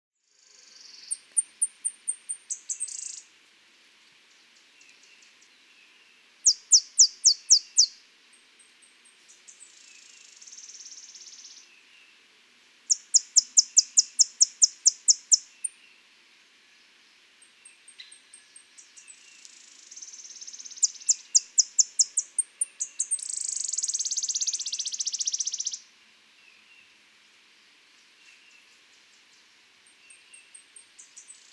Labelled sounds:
Gansu Leaf Warbler (Phylloscopus kansuensis)
- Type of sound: call, song
- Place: Dongxia forest reserve, NE of Xining, Qinghai, China
- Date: 2019-07-05 10:30